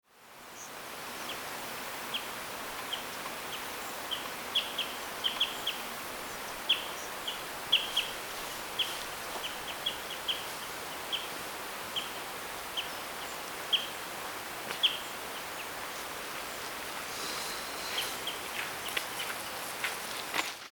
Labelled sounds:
Parrot Crossbill (Loxia pytyopsittacus)
- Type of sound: flight call
- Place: Coylumbridge, Rothiemurchus National Park, Scotland, United Kingdom
- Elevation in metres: 250
- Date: 2002-08-05 13:00